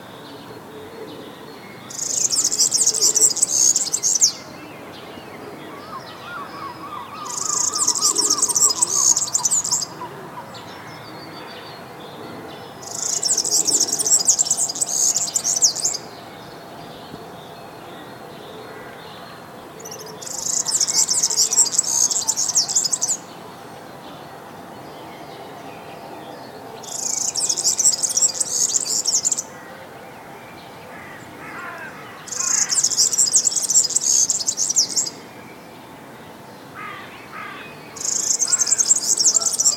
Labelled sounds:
European Serin (Serinus serinus)
- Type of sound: song